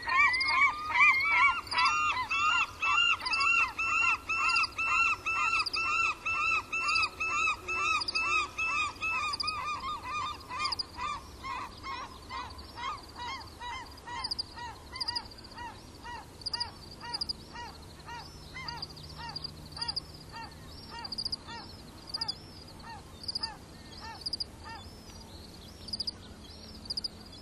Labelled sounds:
Glaucous-winged Gull (Larus glaucescens)
- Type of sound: call